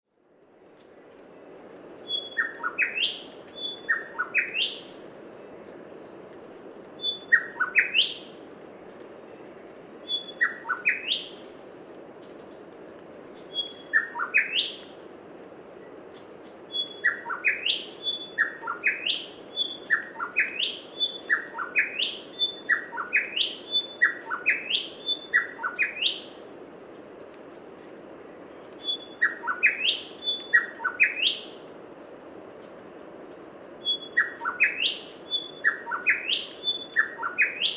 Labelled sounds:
Fiji Whistler (Pachycephala vitiensis)
- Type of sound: song
- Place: Vidawa Rainforest Hike, Vidawa, Taveuni, Fiji
- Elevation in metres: 600
- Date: 2012-06-18 07:58